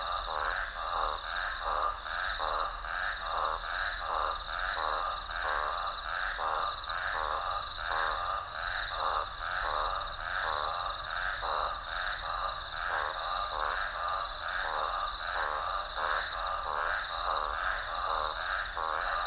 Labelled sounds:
Garman's Toad (Sclerophrys garmani)
- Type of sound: advertisement call